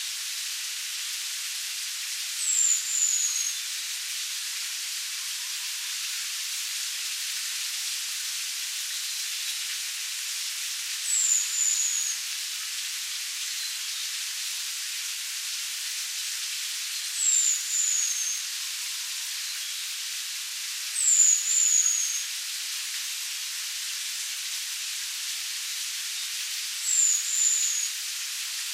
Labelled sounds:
Sri Lanka Whistling Thrush (Myophonus blighi)
- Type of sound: call